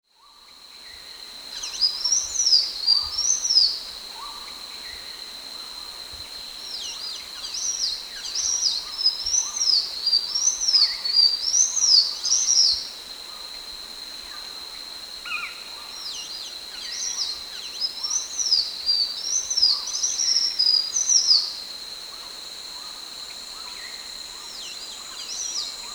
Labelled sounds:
Rufous-browed Flycatcher (Anthipes solitaris)
- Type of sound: song
- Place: Deo Nui San, Vietnam
- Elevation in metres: 1300